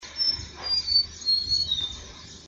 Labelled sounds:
Large-billed Leaf Warbler (Phylloscopus magnirostris)
- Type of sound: song
- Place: Yichang Shi, Hubei Sheng, Hou He, China
- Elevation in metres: 1100
- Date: 2017-06-02 11:00